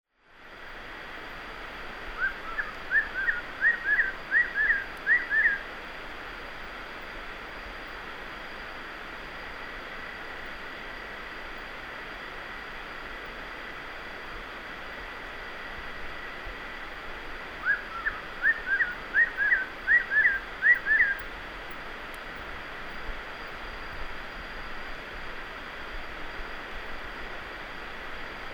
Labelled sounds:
Lyre-tailed Nightjar (Uropsalis lyra)
- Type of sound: song
- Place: Lower Tandayapa Valley, Pichincha, Ecuador
- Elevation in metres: 1625
- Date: 2012-06-26 18:40
- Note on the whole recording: Singing from a branch on steep hillside above the road